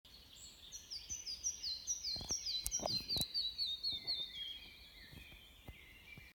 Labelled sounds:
Red-breasted Flycatcher (Ficedula parva)
- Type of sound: song
- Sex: male
- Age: adult
- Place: Show berget (near Eskilstuna), Eskilstuna, Södermanlands län, Sweden
- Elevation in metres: 50
- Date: 2018-05-13 08:30